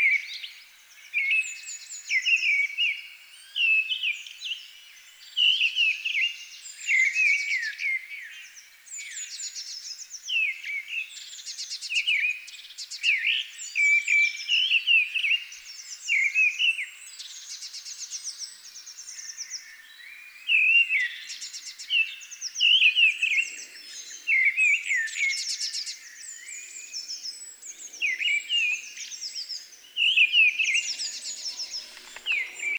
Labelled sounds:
Mistle Thrush (Turdus viscivorus)
- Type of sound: song